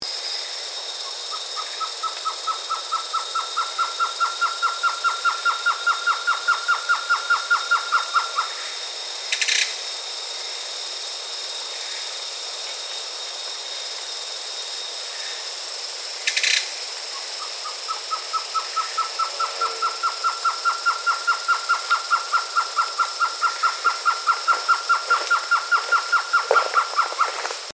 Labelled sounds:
Blue-crowned Trogon (Trogon curucui)
- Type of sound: song
- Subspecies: peruvianus
- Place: Yasuní Research Station, Parque Nacional Yasuní, Orellana, Ecuador
- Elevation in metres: 280
- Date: 2008-01-08 10:30